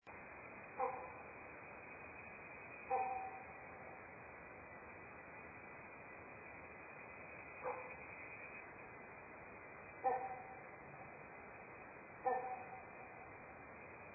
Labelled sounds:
Great Hornbill (Buceros bicornis)
- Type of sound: call
- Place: Lochut, Waeng District, Narathiwat, Thailand
- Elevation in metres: 360
- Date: 2022-06-16 10:00